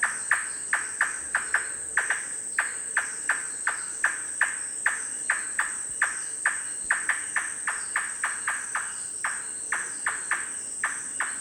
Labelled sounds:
Western Nicator (Nicator chloris)
- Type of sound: song